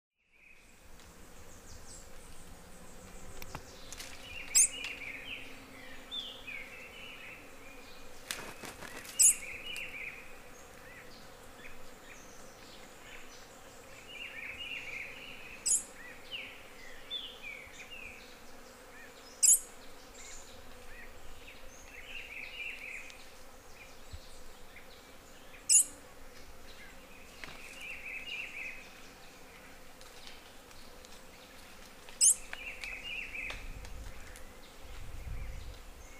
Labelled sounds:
Swallow Tanager (Tersina viridis)
- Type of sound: call
- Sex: female, male
- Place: São José dos Campos, São Paulo, Brazil
- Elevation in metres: 700
- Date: 2014-08-24 11:00